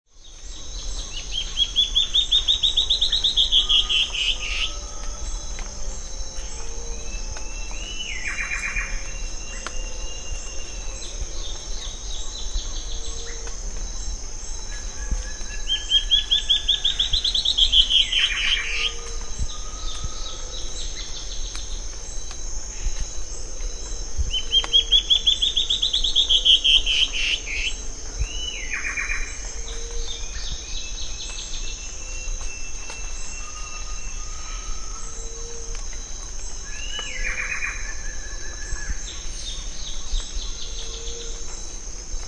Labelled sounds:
Band-tailed Antbird (Hypocnemoides maculicauda)
- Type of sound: song
- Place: Manu Wildlife Centre, Madre de Dios, Peru
- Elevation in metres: 260
- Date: 2010-10-09 05:15
- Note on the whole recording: Male (and presumed female - not seen - at 0:55)